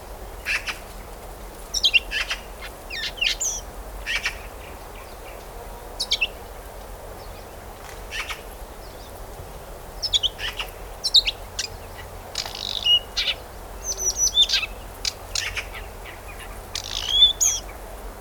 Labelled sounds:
Blyth's Reed Warbler (Acrocephalus dumetorum)
- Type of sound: song